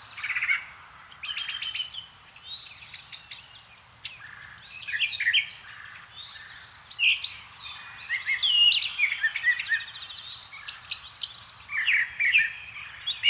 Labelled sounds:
Brown Thrasher (Toxostoma rufum)
- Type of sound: song